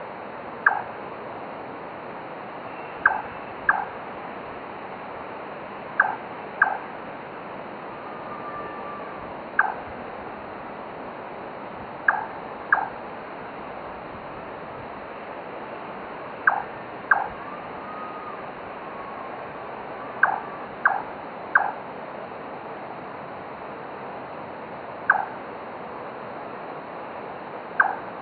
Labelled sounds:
Large-tailed Nightjar (Caprimulgus macrurus)
- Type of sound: song
- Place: National University of Singapore, Singapore
- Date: 2022-01-21 19:52
- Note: High pass filter 500hz low pass filter 2.8khz